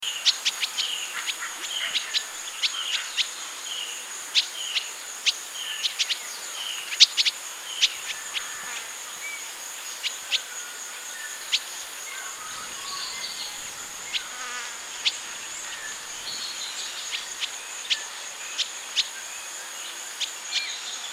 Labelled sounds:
Wire-tailed Swallow (Hirundo smithii)
- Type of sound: call, flight call
- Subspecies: smithii
- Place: Mvuu, Liwonde, Malawi
- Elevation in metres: 480
- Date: 2015-12-06 17:43